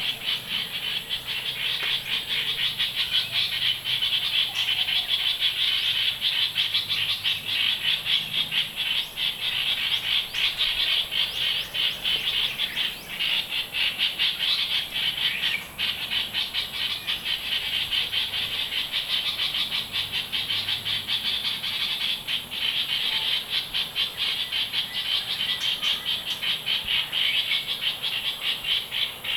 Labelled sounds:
Streak-eared Bulbul (Pycnonotus conradi)
- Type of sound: call